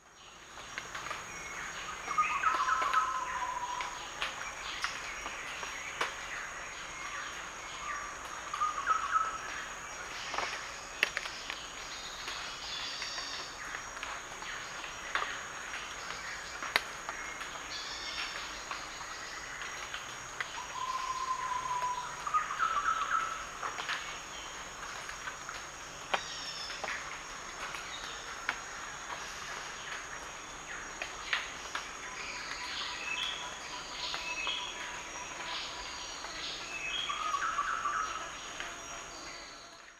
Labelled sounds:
Bold-striped Tit-Babbler (Mixornis bornensis)
- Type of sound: song
- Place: Lower Kinabatangan River, Sabah, Borneo, Malaysia
- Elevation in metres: 10
- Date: 2014-11-06 08:00